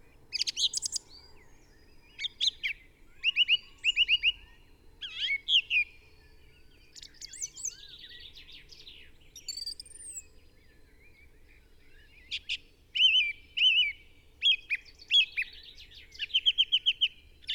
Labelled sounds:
Song Thrush (Turdus philomelos)
- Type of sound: song